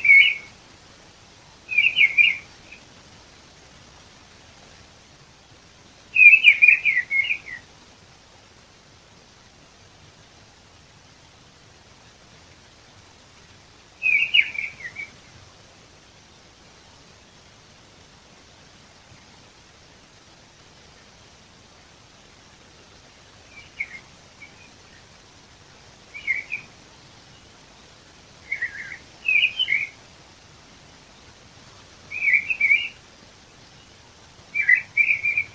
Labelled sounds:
Mistle Thrush (Turdus viscivorus)
- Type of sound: song